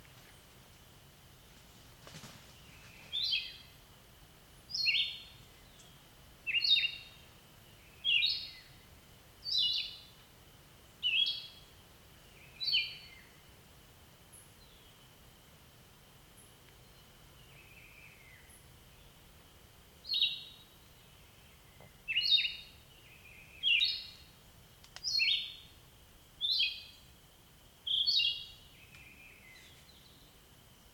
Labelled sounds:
Andean Solitaire (Myadestes ralloides)
- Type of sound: song
- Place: Moniquirá, Boyacá, Colombia
- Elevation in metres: 2400
- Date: 2019-08-21 07:25